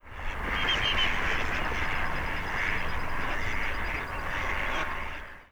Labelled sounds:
Mallard (Anas platyrhynchos)
- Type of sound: flight call
- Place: Tierra de La Bañeza (near Zuares del Páramo), León, Castilla y León, Spain
- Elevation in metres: 800
- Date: 2023-12-01 08:05